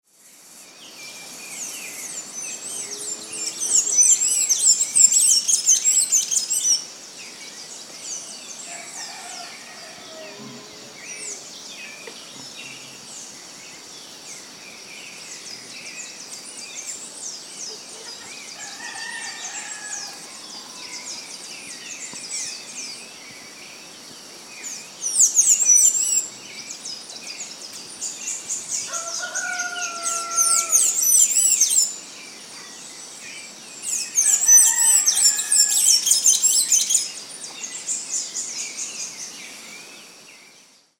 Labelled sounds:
Blue-grey Tanager (Thraupis episcopus)
- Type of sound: call, song
- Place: Palanda, Zamora Chinchipe, Ecuador
- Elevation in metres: 1400
- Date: 2016-02-22 07:15